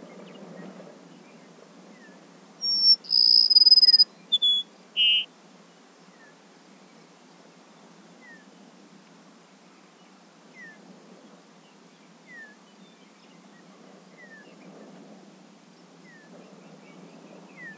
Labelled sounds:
Cassin's Sparrow (Peucaea cassinii)
- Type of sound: song